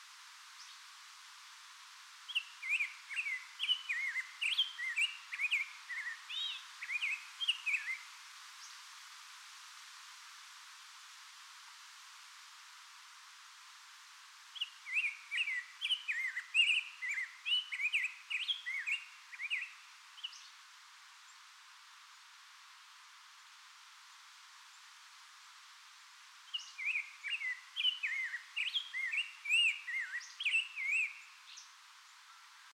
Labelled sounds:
Rose-breasted Grosbeak (Pheucticus ludovicianus)
- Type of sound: song